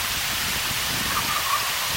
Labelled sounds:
Wild Turkey (Meleagris gallopavo)
- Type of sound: call
- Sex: male
- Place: Ward Pound Ridge Reservation, Pound Ridge, New York, United States
- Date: 2015-04-12 17:00
- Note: Very short, distant, poor recording, but wanted to document this. Displaying male